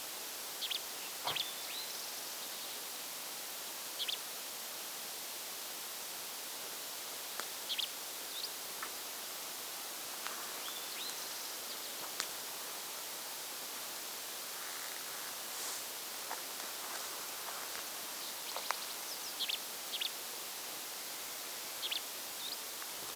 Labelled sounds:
American Grey Flycatcher (Empidonax wrightii)
- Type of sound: song
- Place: Bear Canyon, Pryor Mountains, Carbon County, Montana, United States
- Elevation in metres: 1600
- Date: 2017-05-19 21:07